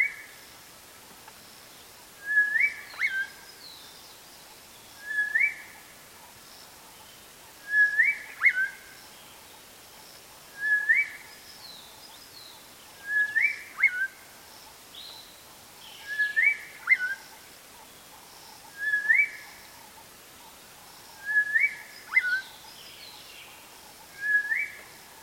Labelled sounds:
Southern Boubou (Laniarius ferrugineus)
- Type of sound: call